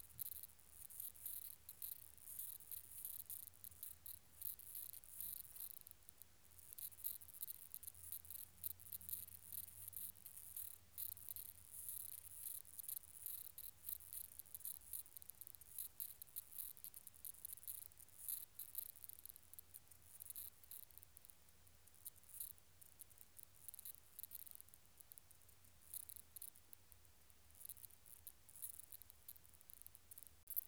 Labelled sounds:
Stripe-winged Grasshopper (Stenobothrus lineatus)
- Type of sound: courtship song